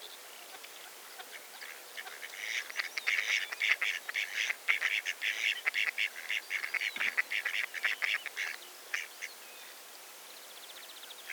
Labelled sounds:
Mallard (Anas platyrhynchos)
- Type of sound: call, flight call
- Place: Landkreis Vorpommern-Greifswald (near Wackerow), Mecklenburg-Vorpommern, Germany
- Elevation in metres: 0
- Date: 2021-04-12 18:15